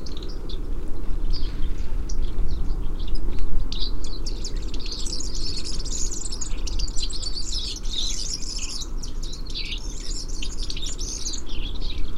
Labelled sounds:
Corn Bunting (Emberiza calandra)